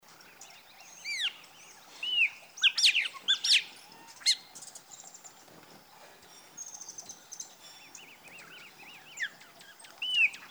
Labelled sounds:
Chopi Blackbird (Gnorimopsar chopi)
- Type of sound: song
- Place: São Luís do Paraitinga, SP, Brazil
- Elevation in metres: 1100
- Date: 2010-09-04 16:40